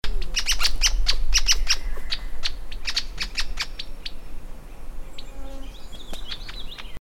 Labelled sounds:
White-throated Tyrannulet (Mecocerculus leucophrys)
- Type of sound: song
- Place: Finca La Labrandera, Soatá, Boyacá, Colombia
- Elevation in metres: 3000
- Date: 2018-07-12 07:49